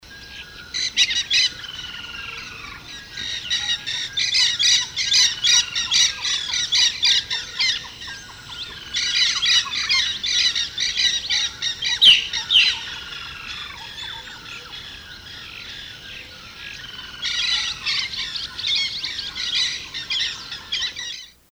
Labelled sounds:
Dusky-headed Parakeet (Aratinga weddellii)
- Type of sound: flight call
- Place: Reserva Extrativista Alto Juruá. Pedra Pintada, Brazil
- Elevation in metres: 240
- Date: 1999-09-17 06:56